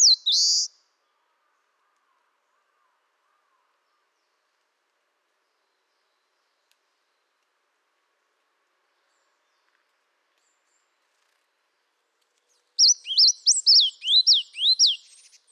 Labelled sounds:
Eastern Crowned Warbler (Phylloscopus coronatus)
- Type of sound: song